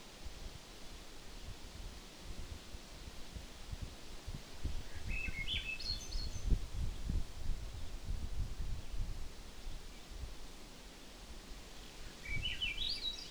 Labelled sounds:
Hermit Thrush (Catharus guttatus)
- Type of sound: song